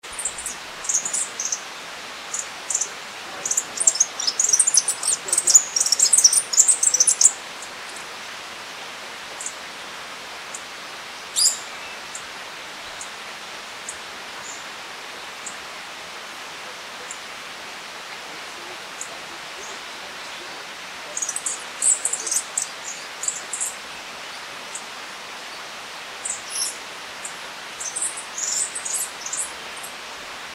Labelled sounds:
Black-eared Warbler (Basileuterus melanotis)
- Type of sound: song
- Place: Bosque de Paz Biological Reserve, Costa Rica
- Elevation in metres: 500
- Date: 2012-07-09